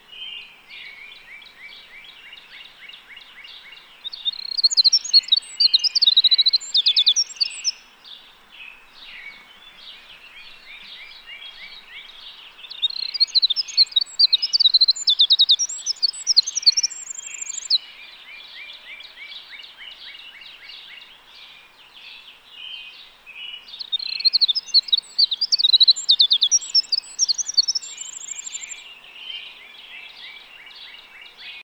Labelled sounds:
Winter Wren (Troglodytes hiemalis)
- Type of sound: song